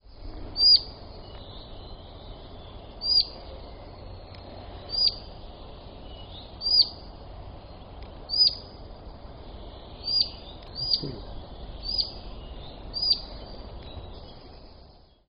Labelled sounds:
Collared Flycatcher (Ficedula albicollis)
- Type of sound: call
- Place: Beijershamn, Öland, Sweden
- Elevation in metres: 0
- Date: 2024-04-29 15:30